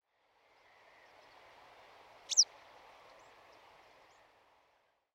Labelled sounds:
Western Yellow Wagtail (Motacilla flava)
- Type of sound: call
- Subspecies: flava
- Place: Ottenby, Öland, Sweden
- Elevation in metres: 0
- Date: 2023-09-10 10:00